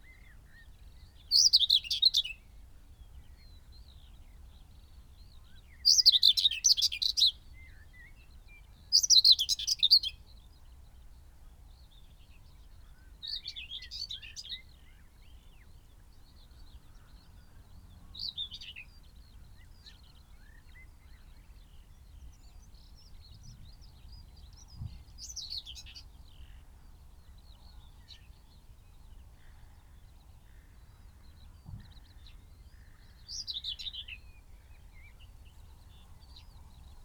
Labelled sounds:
Common Whitethroat (Curruca communis)
- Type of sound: song